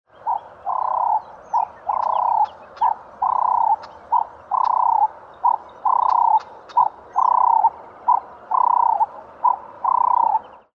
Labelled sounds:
Ring-necked Dove (Streptopelia capicola)
- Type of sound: song
- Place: Zaagkuildrift road to Kgomo-Kgomo, Gauteng, South Africa
- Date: 2013-02-02 08:00